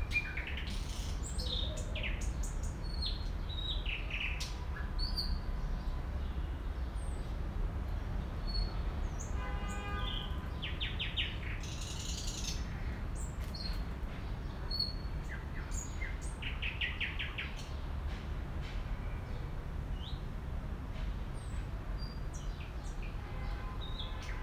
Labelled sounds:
Thrush Nightingale (Luscinia luscinia)